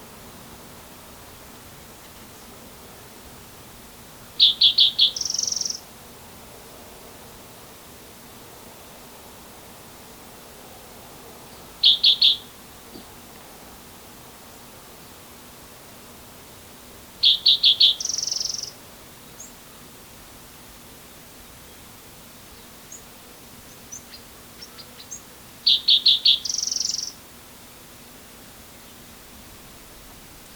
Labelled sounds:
Spotted Towhee (Pipilo maculatus)
- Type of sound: song
- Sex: male
- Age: adult
- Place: Bishop, Inyo County, California, United States
- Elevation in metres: 1300
- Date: 2021-04-16 07:00
- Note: Audio Technica ATR 6550 Tascam DR-05 Audacity